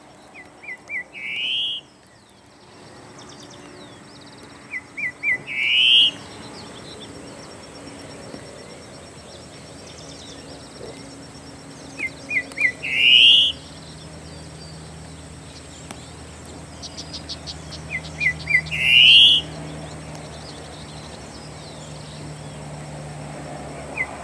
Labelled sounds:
Blue-grey Saltator (Saltator coerulescens)
- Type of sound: song
- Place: Victoria, Entre Ríos, Argentina
- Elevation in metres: 10
- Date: 2017-11-10 09:30